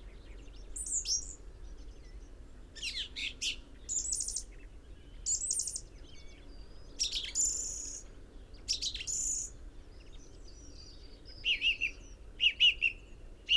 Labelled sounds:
Song Thrush (Turdus philomelos)
- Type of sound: song